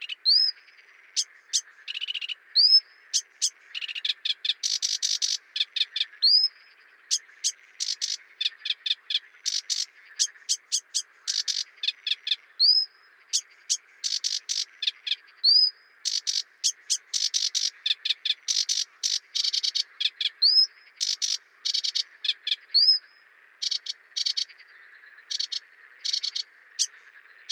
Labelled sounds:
Sedge Warbler (Acrocephalus schoenobaenus)
- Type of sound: song